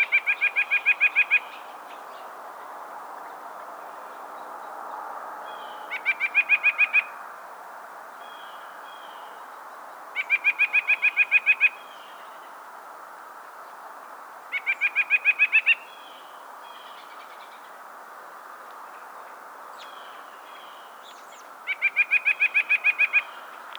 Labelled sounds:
White-breasted Nuthatch (Sitta carolinensis)
- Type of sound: song